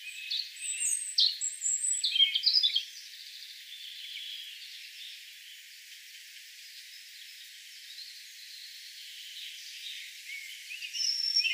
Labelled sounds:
European Robin (Erithacus rubecula)
- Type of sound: song